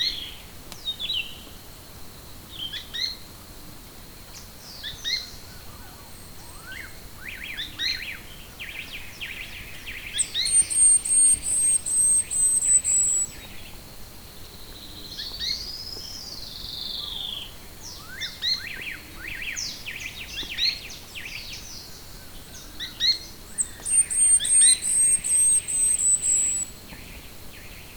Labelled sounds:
Masked Flowerpiercer (Diglossa cyanea)
- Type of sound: song